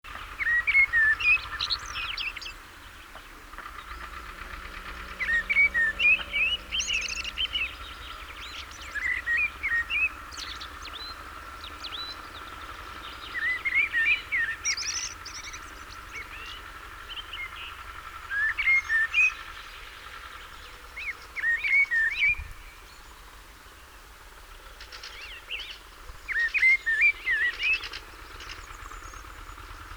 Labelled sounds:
Common Blackbird (Turdus merula)
- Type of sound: song
- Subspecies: merula
- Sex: male
- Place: Solina, Lesko County, Podkarpackie Voivodeship, Poland
- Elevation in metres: 360
- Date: 2011-03-30 10:00
- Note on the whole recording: characteristic monotonous/stereotypic type of voice in the range of Ring Ouzel Turdus torquatus / Polish mountains